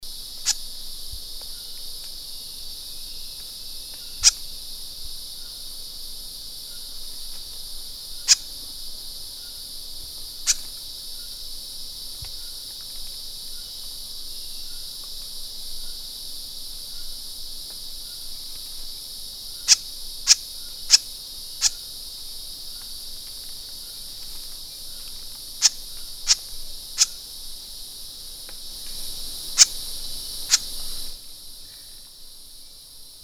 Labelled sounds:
Brown Fantail (Rhipidura drownei)
- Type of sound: call
- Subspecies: ocularis
- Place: Chupukama Ridge Guadalcanal 1470m, Solomon Islands
- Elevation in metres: 1400
- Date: 2015-09-13 11:23